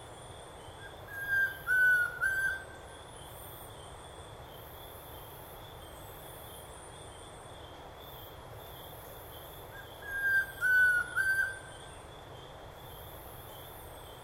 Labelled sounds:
Chestnut-crowned Antpitta (Grallaria ruficapilla)
- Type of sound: song